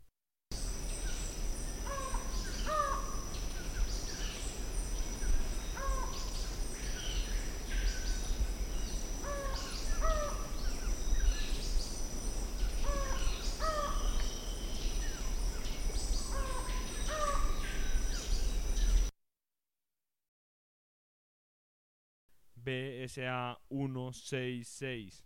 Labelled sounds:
Lined Forest Falcon (Micrastur gilvicollis)
- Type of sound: song
- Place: Territorio Kofán, Ipiales, Nariño, Colombia
- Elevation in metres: 800